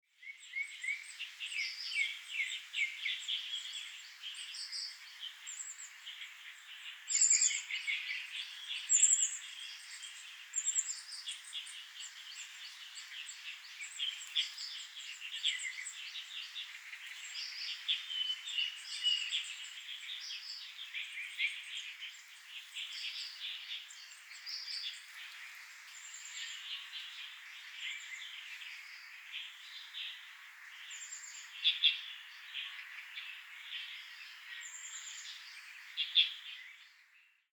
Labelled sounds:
Silver-throated Bushtit (Aegithalos glaucogularis)
- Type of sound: call
- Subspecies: glaucogularis
- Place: Tianma Mountain, Shanghai, China
- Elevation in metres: 0
- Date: 2021-02-16 16:00